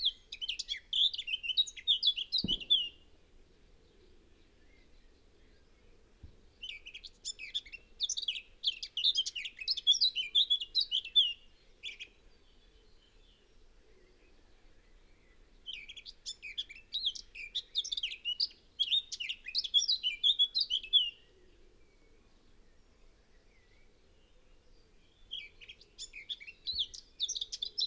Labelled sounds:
Eurasian Blackcap (Sylvia atricapilla)
- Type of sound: song